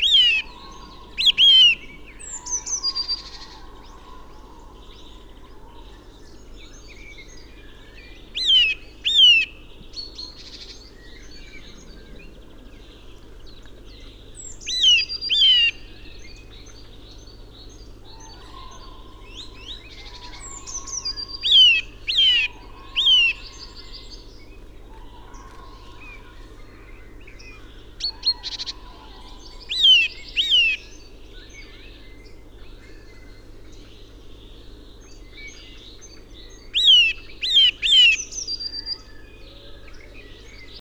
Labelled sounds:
Eurasian Nuthatch (Sitta europaea)
- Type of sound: song